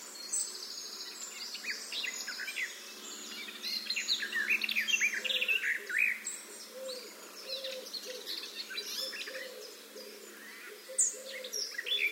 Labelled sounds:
Garden Warbler (Sylvia borin)
- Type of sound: song